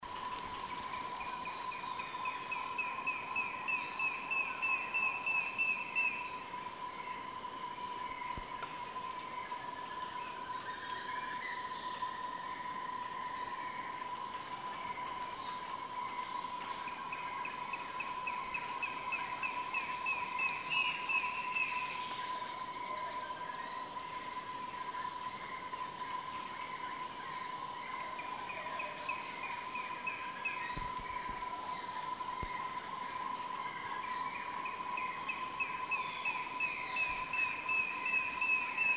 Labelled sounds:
Blue-necked Jacamar (Galbula cyanicollis)
- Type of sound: song
- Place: Belterra, PA - Bacia 399, Brazil
- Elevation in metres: 399
- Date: 2010-10-31 7:46